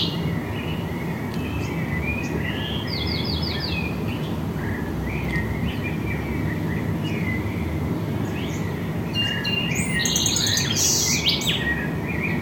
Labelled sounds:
Song Sparrow (Melospiza melodia)
- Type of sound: song